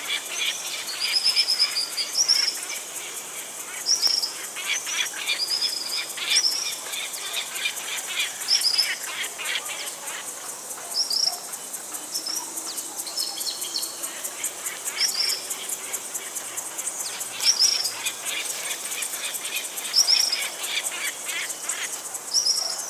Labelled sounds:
Peregrine Falcon (Falco peregrinus)